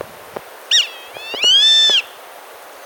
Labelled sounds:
Grey-faced Buzzard (Butastur indicus)
- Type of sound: call
- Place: Yambaru National Park: After windmill, Okinawa, Japan
- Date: 2019-12-16 10:41